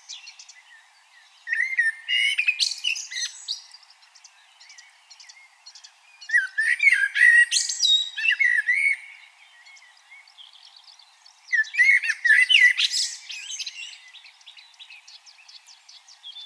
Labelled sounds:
Common Blackbird (Turdus merula)
- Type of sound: song